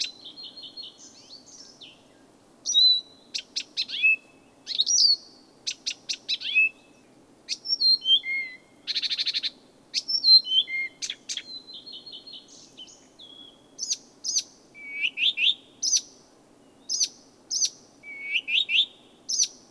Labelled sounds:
Blyth's Reed Warbler (Acrocephalus dumetorum)